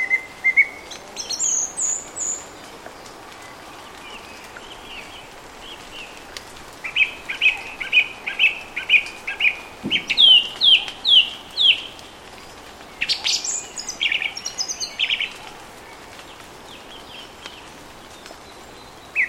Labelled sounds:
Song Thrush (Turdus philomelos)
- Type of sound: song